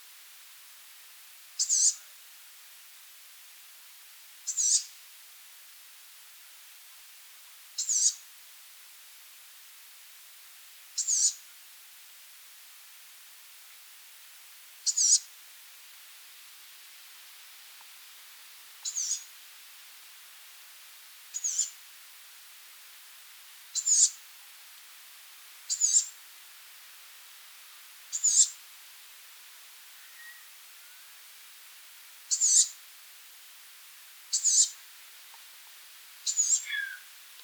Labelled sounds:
Tawny Owl (Strix aluco)